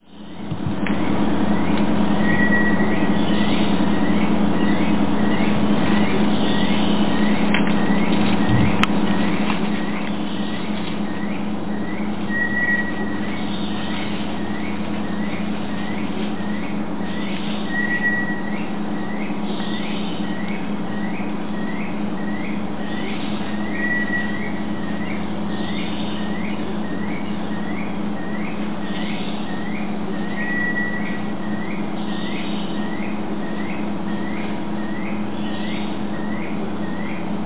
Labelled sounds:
Spotted Puffbird (Bucco tamatia)
- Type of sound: song
- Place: Dayuma, Orellana, Orellana, Ecuador
- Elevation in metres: 260
- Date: 2022-01-07 06:30